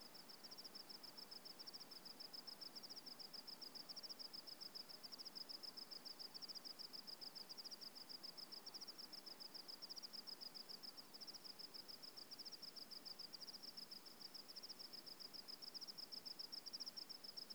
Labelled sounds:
Oceanic field cricket (Teleogryllus oceanicus)
- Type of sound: calling song